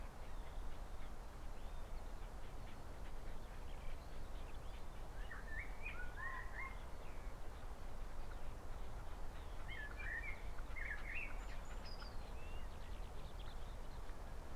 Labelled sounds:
Common Blackbird (Turdus merula)
- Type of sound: song
- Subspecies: merula
- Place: Ryedale District (near West Lutton), North Yorkshire, England, United Kingdom
- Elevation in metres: 100
- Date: 2020-04-18 05:08